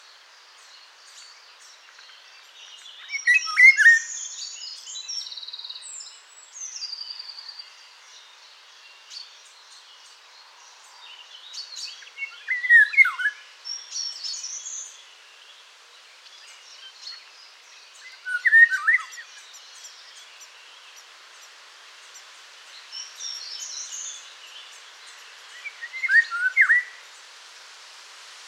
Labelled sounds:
Eurasian Golden Oriole (Oriolus oriolus)
- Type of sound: song
- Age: adult
- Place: Barchem, Lochem, Gelderland, Netherlands
- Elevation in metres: 20
- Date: 2020-05-01 08:00